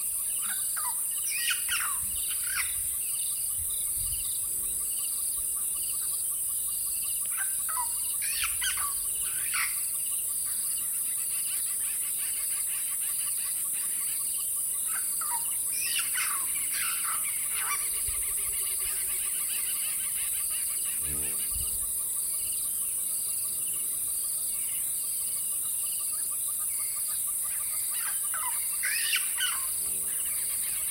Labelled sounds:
Burchell's Starling (Lamprotornis australis)
- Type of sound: call
- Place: Warmbad, Bosveld, Limpopo, South Africa
- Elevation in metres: 1100
- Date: 2015-12-12 05:00
- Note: Bird heard calling from a tree before sunrise as part of the dawn chorus on a hot summer's morning